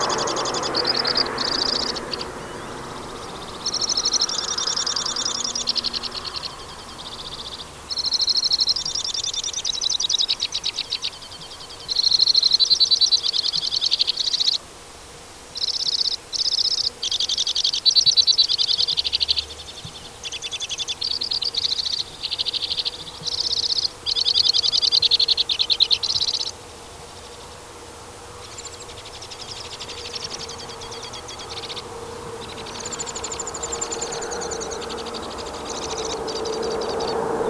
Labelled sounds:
Two-barred Crossbill (Loxia leucoptera)
- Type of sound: song
- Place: Highway 20, Stop 4, (near Riske Creek), Cariboo, British Columbia, Canada
- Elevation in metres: 1000
- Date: 2019-03-31 09:43